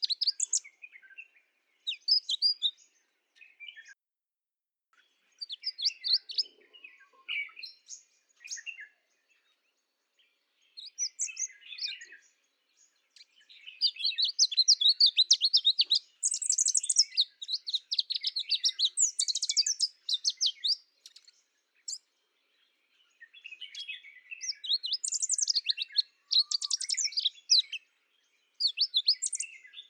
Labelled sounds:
Pallas's Leaf Warbler (Phylloscopus proregulus)
- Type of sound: subsong